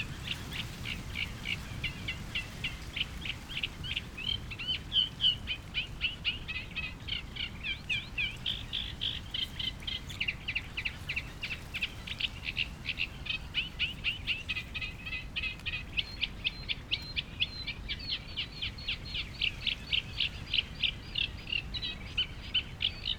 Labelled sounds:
Eurasian Reed Warbler (Acrocephalus scirpaceus)
- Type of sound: song